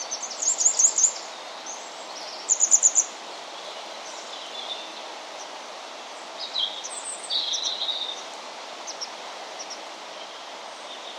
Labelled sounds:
Grey Wagtail (Motacilla cinerea)